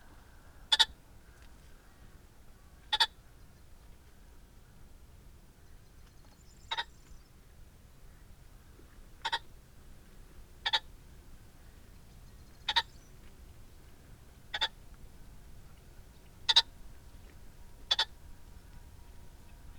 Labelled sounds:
Common Pheasant (Phasianus colchicus)